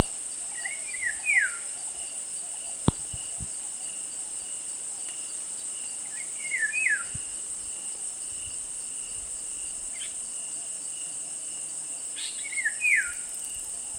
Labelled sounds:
African Golden Oriole (Oriolus auratus)
- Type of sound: song
- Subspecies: auratus
- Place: Mole National Park, Ghana
- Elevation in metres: 150
- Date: 2021-11-01 09:30